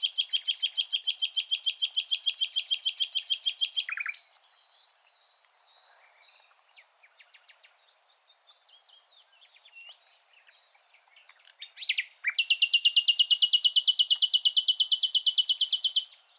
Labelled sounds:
Common Nightingale (Luscinia megarhynchos)
- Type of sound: song